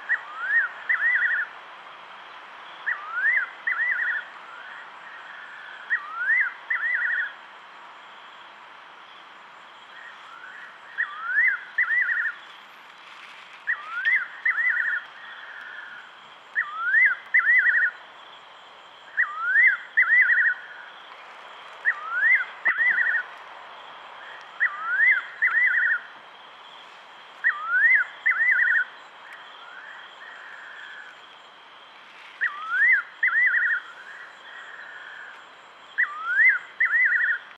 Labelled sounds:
Fiery-necked Nightjar (Caprimulgus pectoralis)
- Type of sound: song